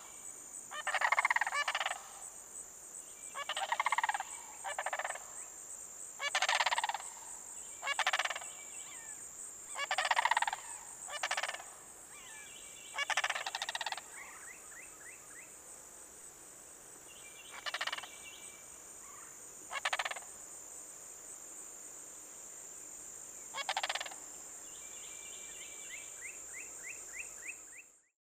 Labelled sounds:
Sandhill Crane (Antigone canadensis)